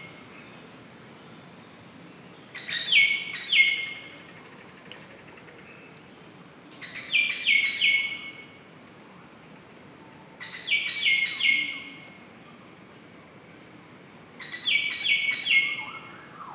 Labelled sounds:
Spangled Drongo (Dicrurus bracteatus)
- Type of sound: call